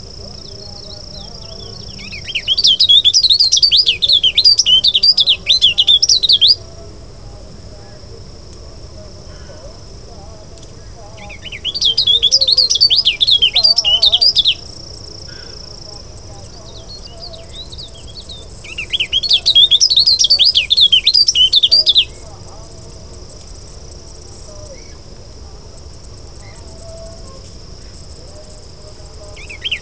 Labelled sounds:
Rufous-vented Grass Babbler (Laticilla burnesii)
- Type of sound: song